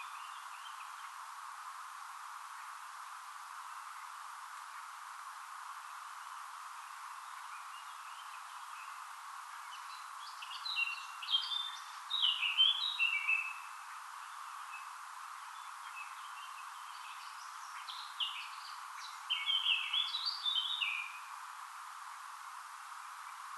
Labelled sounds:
Eurasian Blackcap (Sylvia atricapilla)
- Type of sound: song